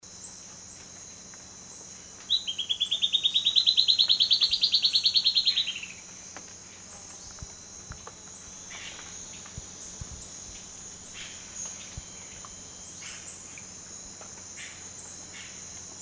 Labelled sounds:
Silvered Antbird (Sclateria naevia)
- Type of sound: song
- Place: San Lorenzo, Loreto, Peru
- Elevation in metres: 160
- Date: 2013-06-21 07:00